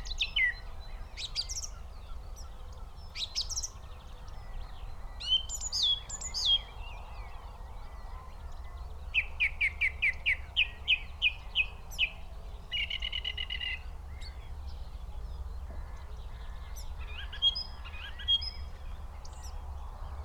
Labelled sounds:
Song Thrush (Turdus philomelos)
- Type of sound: song